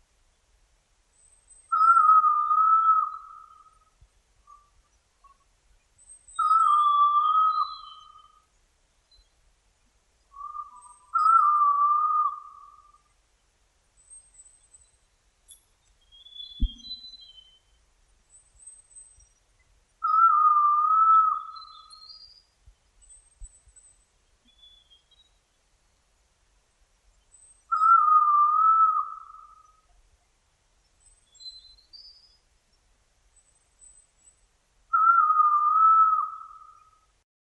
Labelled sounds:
Sumatran Ground Cuckoo (Carpococcyx viridis)
- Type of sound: song